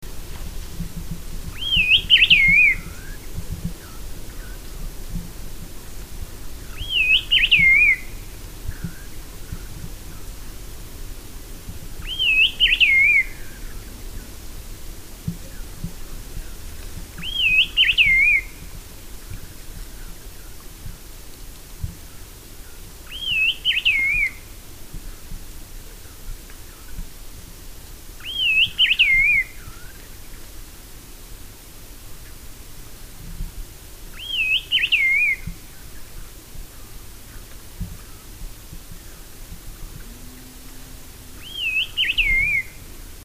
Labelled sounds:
Black-faced Laughingthrush (Trochalopteron affine)
- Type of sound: song
- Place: Hilley, Sikkim, India
- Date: 2006-01-25